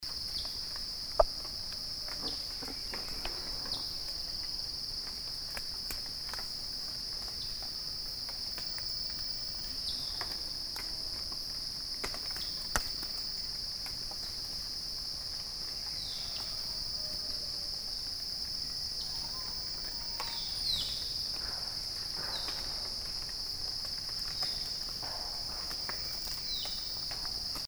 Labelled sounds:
Helmeted Myna (Basilornis galeatus)
- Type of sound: call
- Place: Kokolomboi village, Peleng, Indonesia
- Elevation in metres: 630
- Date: 2011-06-29 07:00
- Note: The chipping notes and downslurred whistles in second half of cut. Bird not seen calling. Perched high up in forest canopy in forest patch 10 minutes walk from the village